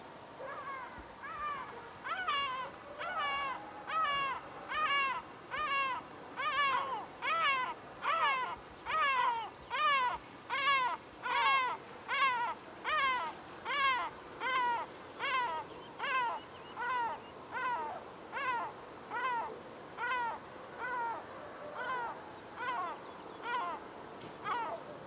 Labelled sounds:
Yellow-legged Gull (Larus michahellis)
- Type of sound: flight call
- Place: Capo Sandalo (near La Caletta), Provincia del Sud Sardegna, Sardegna, Italy
- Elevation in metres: 60
- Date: 2021-10-02 12:00